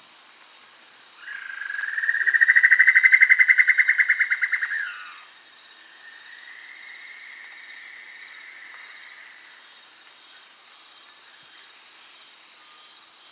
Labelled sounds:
Cinnamon-throated Woodcreeper (Dendrexetastes rufigula)
- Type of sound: song